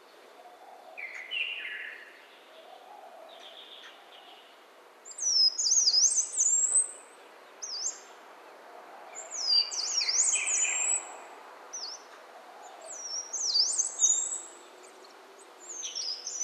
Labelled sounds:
Yellow-browed Warbler (Phylloscopus inornatus)